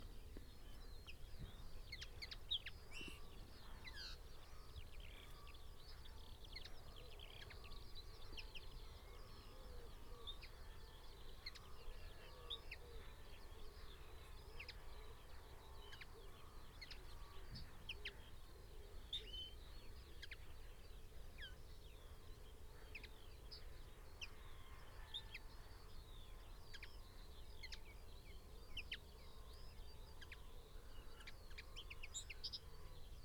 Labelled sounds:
Common Linnet (Linaria cannabina)
- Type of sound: call, song
- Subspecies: cannabina
- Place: Ryedale District, (near Helperthorpe), North Yorkshire, England, United Kingdom
- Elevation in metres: 90
- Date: 2019-05-29 06:34
- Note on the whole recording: Linnet call ... song ... not filtered ... parabolic ... background noise